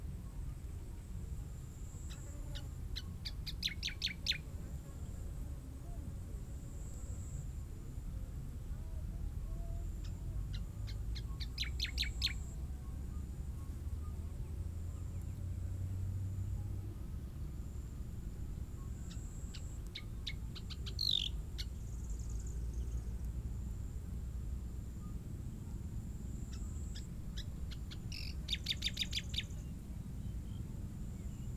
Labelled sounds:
Striated Grassbird (Megalurus palustris)
- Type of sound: song
- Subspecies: toklao
- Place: Phnom Krom rice fields, Cambodia
- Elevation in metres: 10
- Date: 2012-02-02 11:00